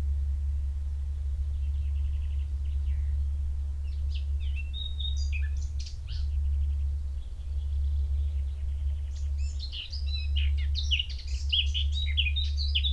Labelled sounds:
Eurasian Blackcap (Sylvia atricapilla)
- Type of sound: song